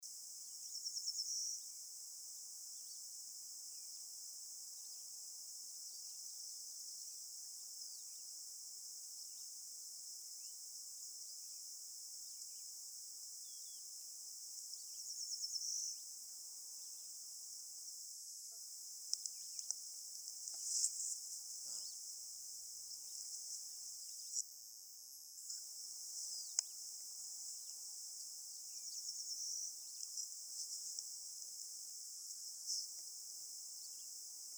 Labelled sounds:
Blue-winged Warbler (Vermivora cyanoptera)
- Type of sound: song
- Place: Houghton Lake WRA--Boardwalk, Roscommon County, Michigan, United States
- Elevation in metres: 340
- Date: 2016-06-23 10:30
- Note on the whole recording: Bird heard but not seen, singing from trees bordering the marsh. Recorded for a couple of minutes. Probably a type-2 song, see forum. Editing: High-pass filter, cutoff frequency 1kHz, some amplification. Equipment: Olympus WS-822 digital recorder with Audio-technica ATR 6550 shotgun